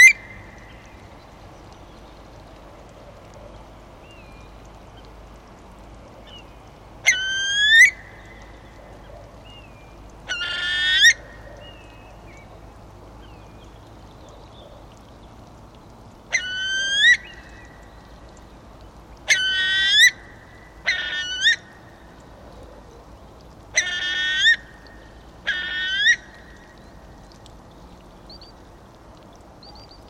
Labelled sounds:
Eurasian Curlew (Numenius arquata)
- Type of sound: call